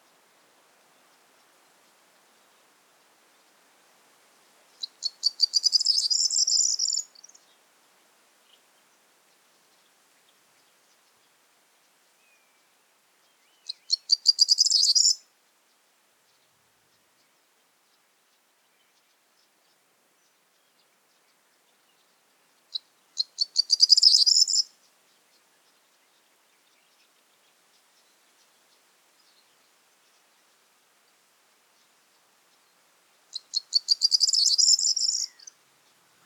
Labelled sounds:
Corn Bunting (Emberiza calandra)
- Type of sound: song